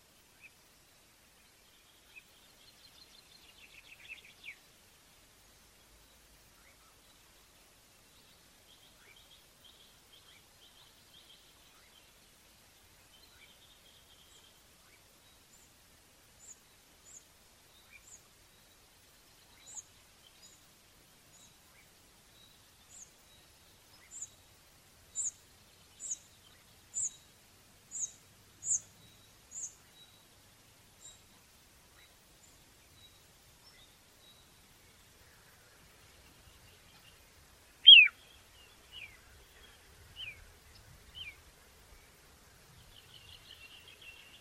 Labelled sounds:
Little Ringed Plover (Charadrius dubius)